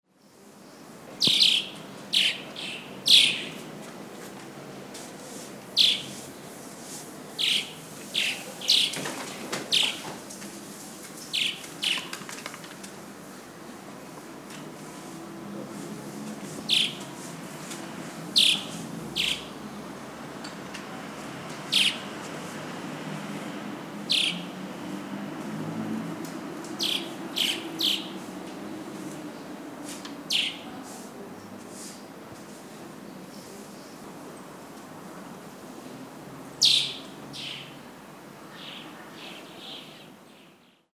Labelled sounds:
Grey-breasted Martin (Progne chalybea)
- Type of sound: call, song
- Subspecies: chalybea
- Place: Loja City, Urban Area, Loja, Ecuador
- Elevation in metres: 2100
- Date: 2014-03-05 08:30